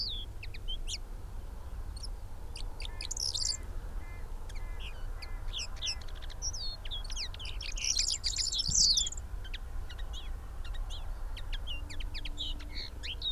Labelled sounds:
Corn Bunting (Emberiza calandra)
- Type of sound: song
- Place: Ryedale District (near Helperthorpe), North Yorkshire, England, United Kingdom
- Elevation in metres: 80
- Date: 2013-03-02 07:12